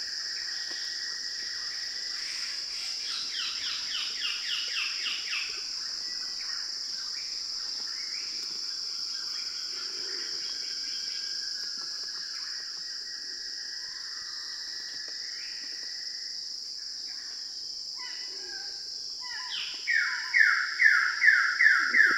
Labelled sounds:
Wilson's Bird-of-paradise (Diphyllodes respublica)
- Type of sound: song